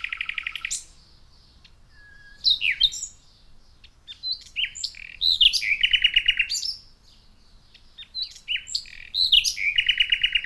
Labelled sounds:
Common Nightingale (Luscinia megarhynchos)
- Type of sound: song